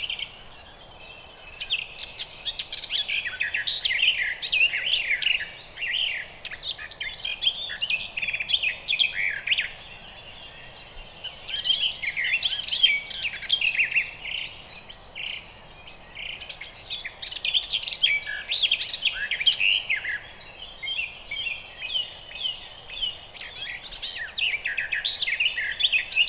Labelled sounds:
Garden Warbler (Sylvia borin)
- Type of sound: song